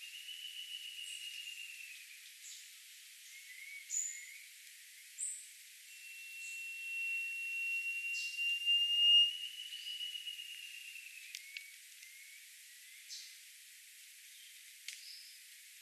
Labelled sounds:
Black-and-gold Cotinga (Lipaugus ater)
- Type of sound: song